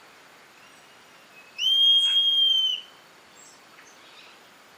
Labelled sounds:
Rusty-margined Flycatcher (Myiozetetes cayanensis)
- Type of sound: call
- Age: adult
- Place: Itauçu, Fazenda Serrinha-Goiás, Brazil
- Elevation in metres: 850
- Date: 2022-07-07 10:12